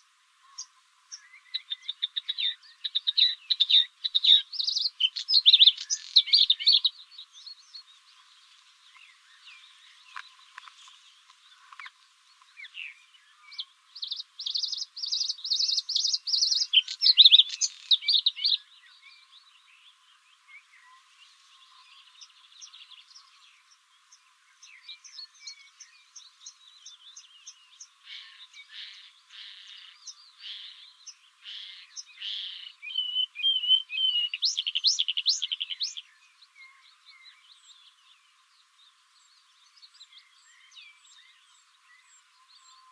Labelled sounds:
Bluethroat (Luscinia svecica)
- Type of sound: song